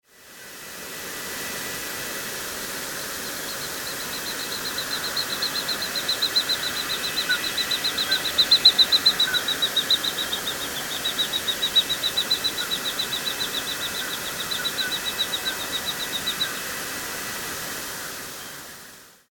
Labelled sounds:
Common Scoter (Melanitta nigra)
- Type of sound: nocturnal flight call
- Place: Solberga, Sweden
- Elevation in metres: 40
- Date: 2021-04-29 23:21